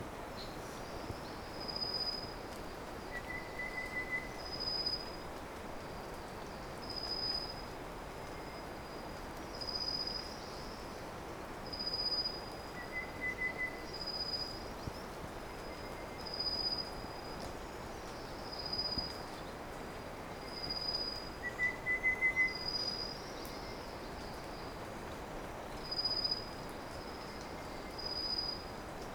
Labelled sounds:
Rufous-faced Warbler (Abroscopus albogularis)
- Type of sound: song
- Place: Xinyi Township, Nantou County, Taiwan Province, Taiwan
- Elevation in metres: 2400
- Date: 2016-03-16 07:37